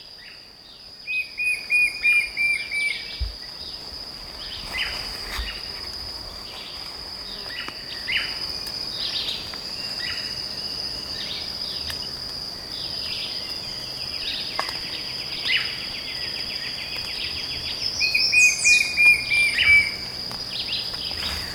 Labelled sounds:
White-shouldered Fire-eye (Pyriglena leucoptera)
- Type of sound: song
- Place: PP Urugua-i, Misiones, Argentina
- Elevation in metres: 300
- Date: 2018-12-01 07:40